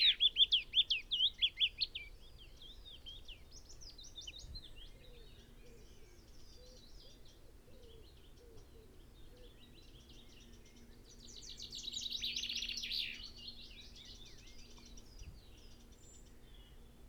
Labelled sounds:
Willow Warbler (Phylloscopus trochilus)
- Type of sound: song